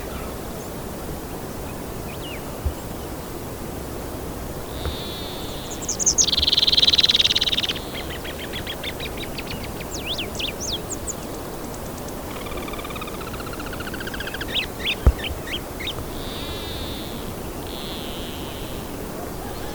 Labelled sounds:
Greenish Yellow Finch (Sicalis olivascens)